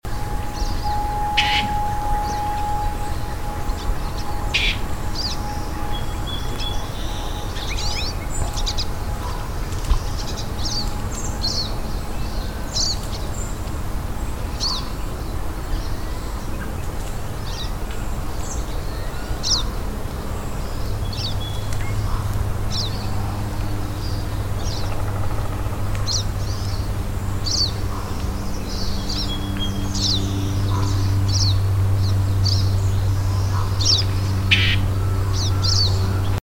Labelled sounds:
Bewick's Wren (Thryomanes bewickii)
- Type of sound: call
- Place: Rocky Point Bird Observatory, Metchosin, Vancouver Island, BC, Canada
- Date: 2012-07-24 08:00